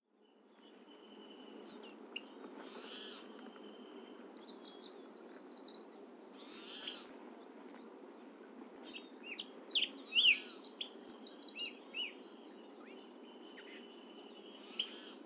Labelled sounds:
Black-headed Grosbeak (Pheucticus melanocephalus)
- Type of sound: call, song, wink
- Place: Coon Creek Trail, Montana de Oro State Park, California, United States
- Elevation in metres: 50
- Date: 2022-05-22 10:05